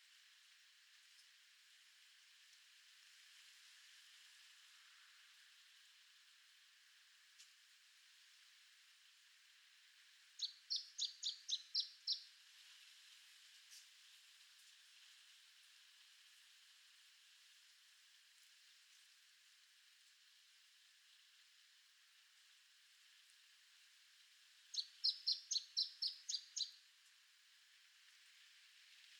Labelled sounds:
Canary Islands Chiffchaff (Phylloscopus canariensis)
- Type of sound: song